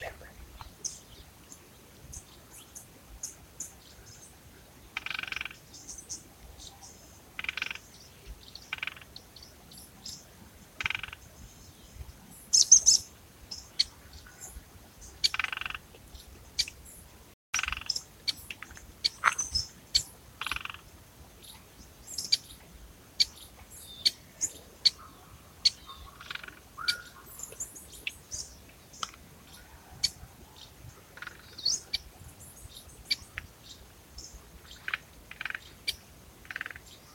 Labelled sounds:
Yellow-crowned Woodpecker (Leiopicus mahrattensis)
- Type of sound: call, drumming, song
- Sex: female, male
- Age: adult
- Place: Dhanpuri, Panchmahal, Gujarat, India
- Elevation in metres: 120
- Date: 2021-02-20 16:30